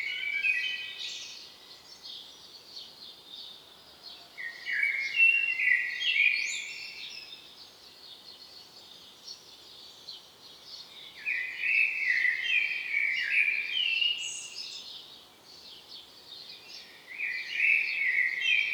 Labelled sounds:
Common Blackbird (Turdus merula)
- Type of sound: song